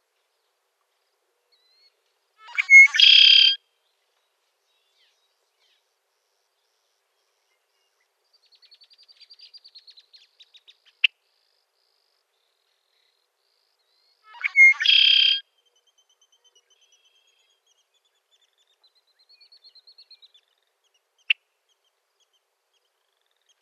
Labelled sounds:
Red-winged Blackbird (Agelaius phoeniceus)